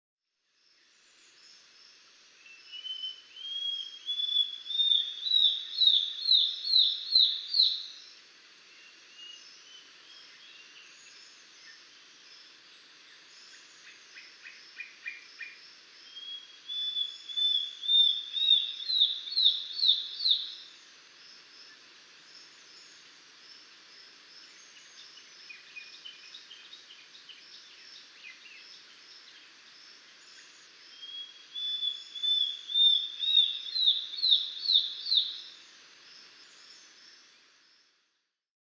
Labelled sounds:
Grey Antwren (Myrmotherula menetriesii)
- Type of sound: song
- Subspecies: cinereiventris
- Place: Brownsberg, Brokopondo, Suriname
- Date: 2014-03-20 09:30